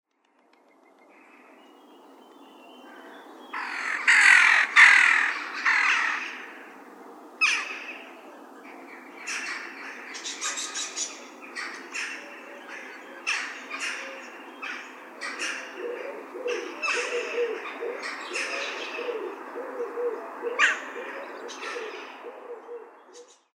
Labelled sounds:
Western Jackdaw (Coloeus monedula)
- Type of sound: flight call
- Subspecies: monedula
- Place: Eemnes, Eemnes, Utrecht, Netherlands
- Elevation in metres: 0
- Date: 2022-07-17 05:53